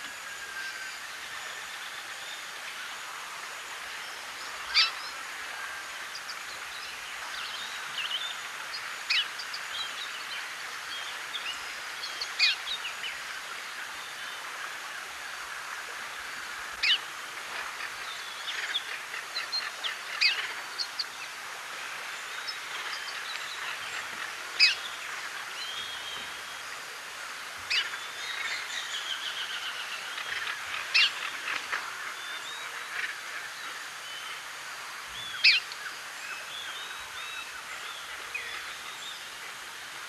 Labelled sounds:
Crimson-fronted Cardinal (Paroaria baeri)
- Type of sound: call